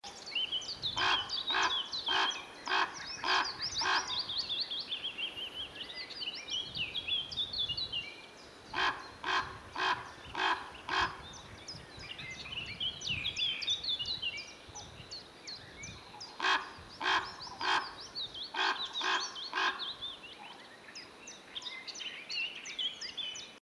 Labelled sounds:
Northern Raven (Corvus corax)
- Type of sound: call
- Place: D, BB, OPR, Linum, Fischteiche, Germany
- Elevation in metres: 30
- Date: 2019-04-30 11:01